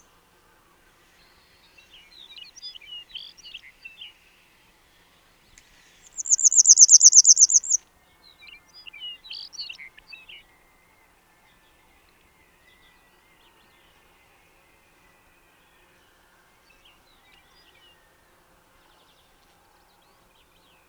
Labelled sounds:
Eastern Yellow Wagtail (Motacilla tschutschensis)